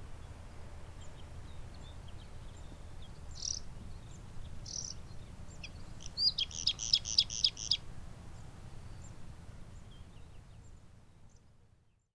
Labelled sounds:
Bluethroat (Luscinia svecica)
- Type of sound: song